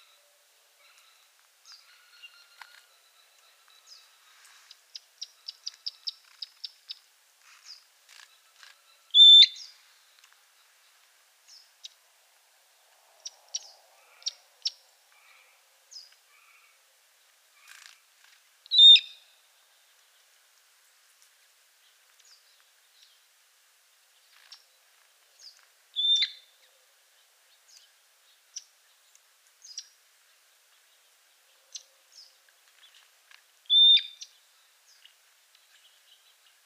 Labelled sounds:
Northern Beardless Tyrannulet (Camptostoma imberbe)
- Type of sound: call